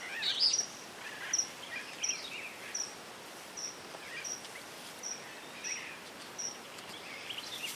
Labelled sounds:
Greenish Elaenia (Myiopagis viridicata)
- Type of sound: song
- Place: Baixa Grande, Baixa Grande, Bahia, Brazil
- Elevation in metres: 380
- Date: 2015-05-26 08:00
- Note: ID 100% certainty; no filtering; semi-deciduous forest, pasture area